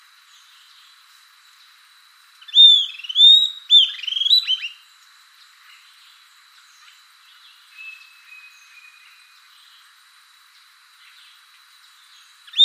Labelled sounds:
Southern Antpipit (Corythopis delalandi)
- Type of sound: song
- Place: Reserva Ecológica de Guapi Açu (REGUA), RJ, Brazil
- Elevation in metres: 30
- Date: 2015-10-20 06:30